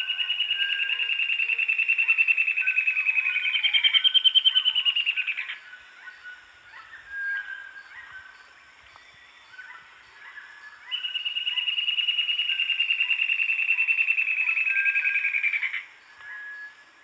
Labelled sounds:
White-browed Antbird (Myrmoborus leucophrys)